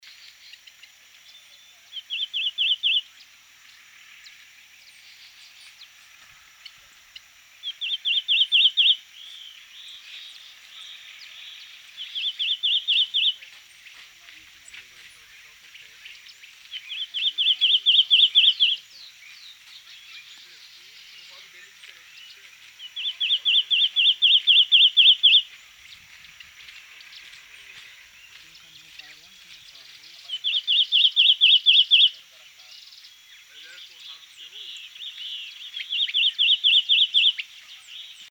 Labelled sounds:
Lemon-chested Greenlet (Hylophilus thoracicus)
- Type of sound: song
- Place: Estação Ecológica Estadual de Guaxindiba, São Francisco de Itabapoana, Rio de Janeiro, Brazil
- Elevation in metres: 40
- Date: 2016-11-12 07:30